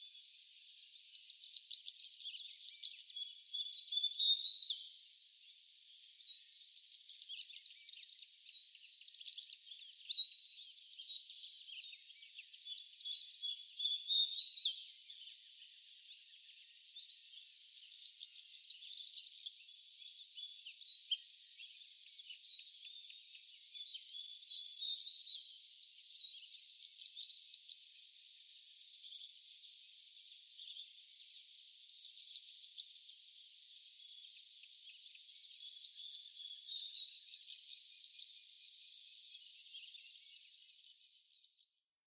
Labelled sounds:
Dull-colored Grassquit (Asemospiza obscura)
- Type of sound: song
- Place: Vilcabamba, Loja, Ecuador
- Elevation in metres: 1600
- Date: 2014-12-16 07:30